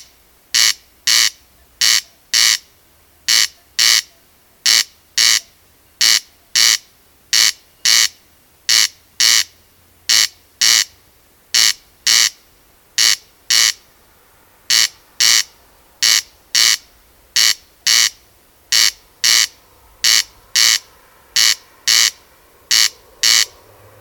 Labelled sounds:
Corn Crake (Crex crex)
- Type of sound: song